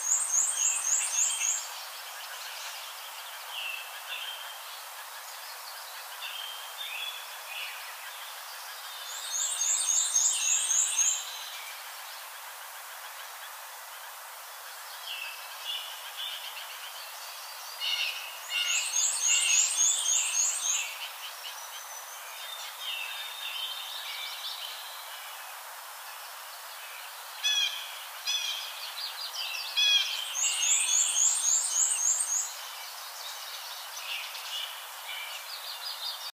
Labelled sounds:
Black-and-white Warbler (Mniotilta varia)
- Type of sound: song